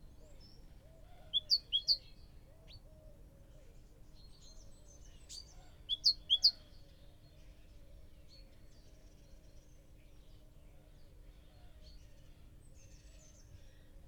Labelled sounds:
Great Tit (Parus major)
- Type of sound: call